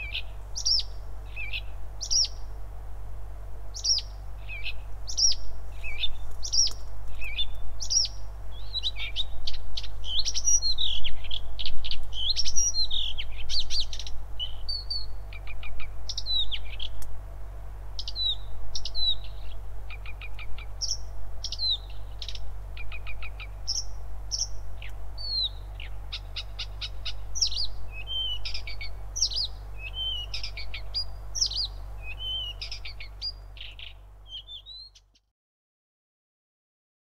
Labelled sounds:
Blyth's Reed Warbler (Acrocephalus dumetorum)